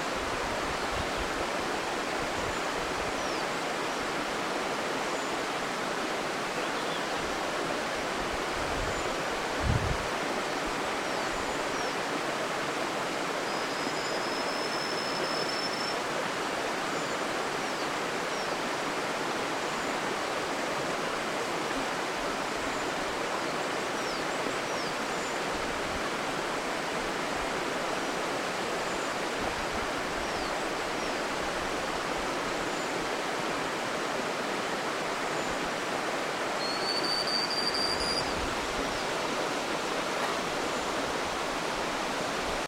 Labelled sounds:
Luzon Water Redstart (Phoenicurus bicolor)
- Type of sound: song